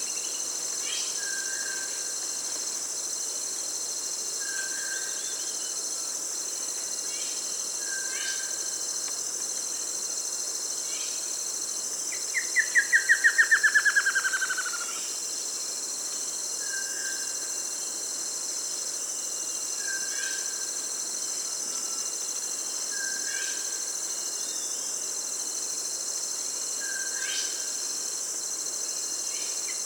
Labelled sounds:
Scarlet-rumped Trogon (Harpactes duvaucelii)
- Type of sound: song